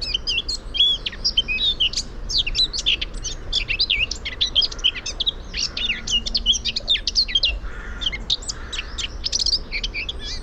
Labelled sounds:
Eurasian Blackcap (Sylvia atricapilla)
- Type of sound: song